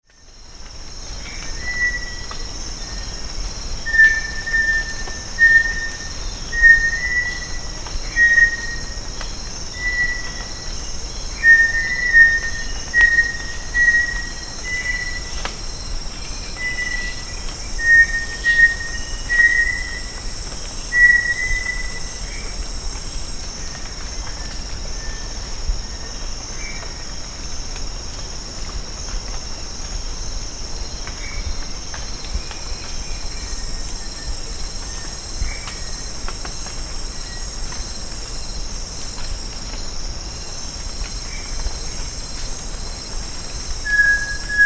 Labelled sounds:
Bartlett's Tinamou (Crypturellus bartletti)
- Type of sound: song
- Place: ARCC, Madre de Dios, Peru
- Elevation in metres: 200
- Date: 2011-04-14 5:40